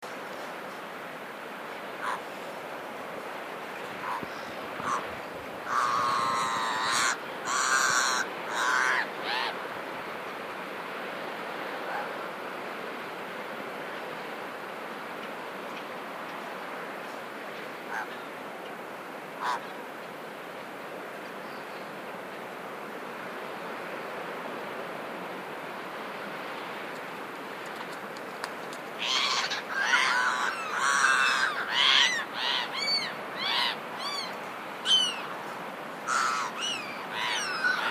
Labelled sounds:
Black-headed Gull (Chroicocephalus ridibundus)
- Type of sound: call
- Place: Amble, Northumberland, United Kingdom
- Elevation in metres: 1
- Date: 2010-11-24 11:30